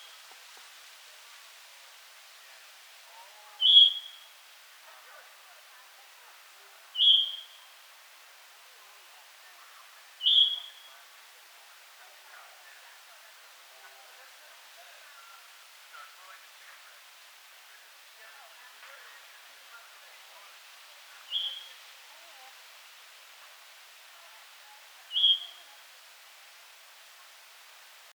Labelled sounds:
Veery (Catharus fuscescens)
- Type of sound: call